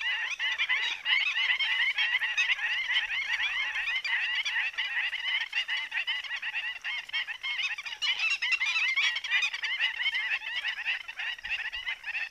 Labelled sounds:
Black-winged Stilt (Himantopus himantopus)